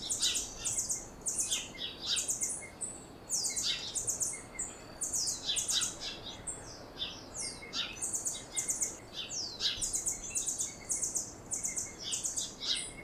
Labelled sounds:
Glittering-throated Emerald (Chionomesa fimbriata)
- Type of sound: song